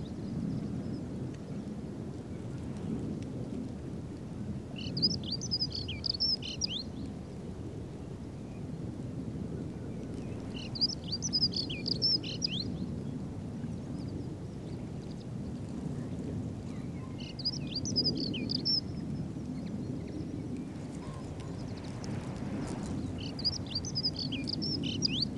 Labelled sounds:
Dunnock (Prunella modularis)